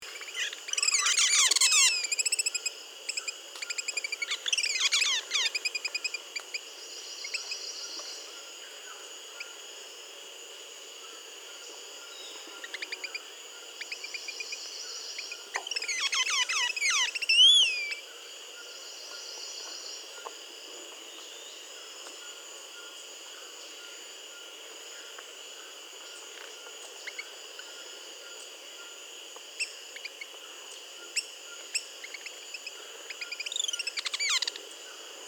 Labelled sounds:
Pink-throated Becard (Pachyramphus minor)
- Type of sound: call, song
- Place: Cristalino Jungle Lodge, MT, Brazil
- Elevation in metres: 250
- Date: 2009-09-16 08:00